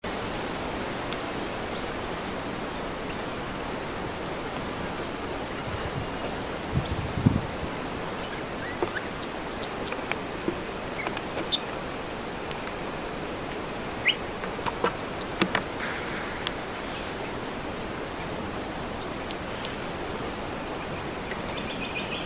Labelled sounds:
Turquoise Parrot (Neophema pulchella)
- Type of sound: call
- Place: Woolshed Flat, Cocopara National Park, NSW, Australia
- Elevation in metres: 240
- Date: 2015-04-02 08:00